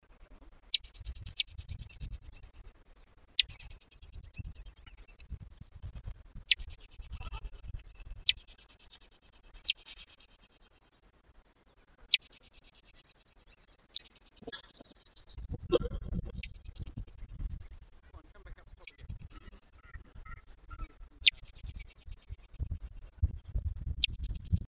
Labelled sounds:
Tristan Thrush (Turdus eremita)
- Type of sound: call
- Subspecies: procax
- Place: Nightingale Island, United Kingdom
- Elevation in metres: 190
- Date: 2016-04-10 10:00